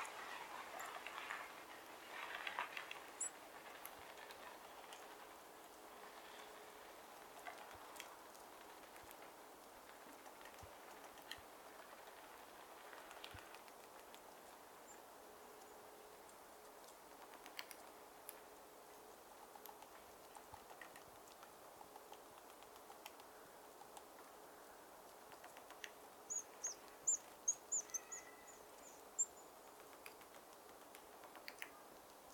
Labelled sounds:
Willow Tit (Poecile montanus)